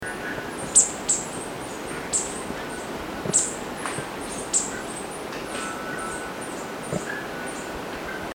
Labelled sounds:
Purple Honeycreeper (Cyanerpes caeruleus)
- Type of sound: call
- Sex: male
- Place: Mucajaí, State of Roraima, Brazil
- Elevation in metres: 950
- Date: 2019-02-17 07:00